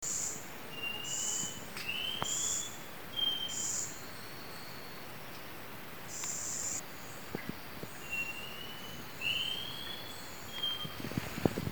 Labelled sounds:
Northern Schiffornis (Schiffornis veraepacis)
- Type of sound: call
- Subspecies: acrolophites
- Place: Darién Province, Panama
- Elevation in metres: 1100
- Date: 2016-09-27 08:30